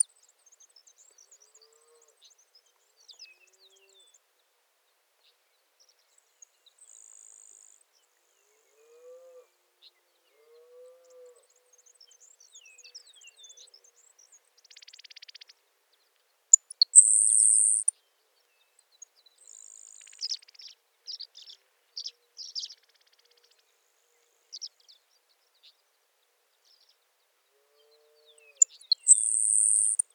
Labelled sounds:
Grasshopper Sparrow (Ammodramus savannarum)
- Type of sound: song